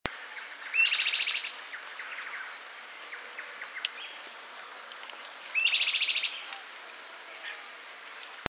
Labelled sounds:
Bran-colored Flycatcher (Myiophobus fasciatus)
- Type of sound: call
- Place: La Habana, El Cutal, Beni dept., Bolivia
- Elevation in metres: 150
- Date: 2012-09-07 07:30